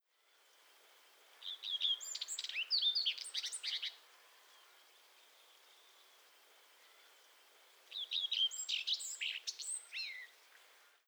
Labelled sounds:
Common Redstart (Phoenicurus phoenicurus)
- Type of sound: song
- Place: Underhill Farm, Peak National Park, Staffordshire, England, United Kingdom
- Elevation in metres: 340
- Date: 2018-04-21 11:00